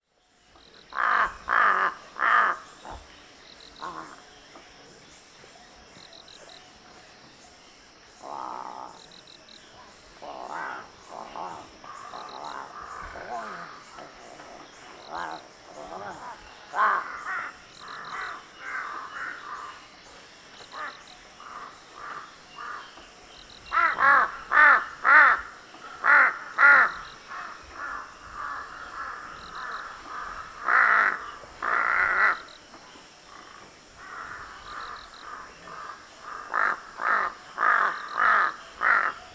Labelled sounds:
Large-billed Crow (Corvus macrorhynchos)
- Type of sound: call
- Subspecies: intermedius
- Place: Kalsee Eco-Lodge, Annapurna, Pokhara, Nepal
- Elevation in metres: 1900
- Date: 2023-10-28 10:14
- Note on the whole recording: four individuals